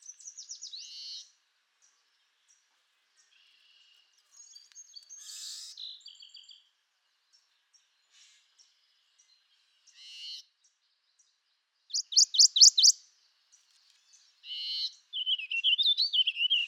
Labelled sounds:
Prothonotary Warbler (Protonotaria citrea)